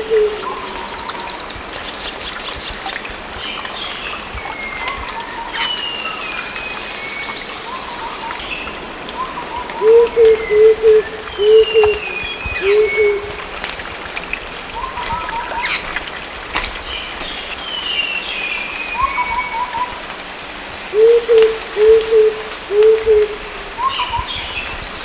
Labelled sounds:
Green-billed Coucal (Centropus chlororhynchos)
- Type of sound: song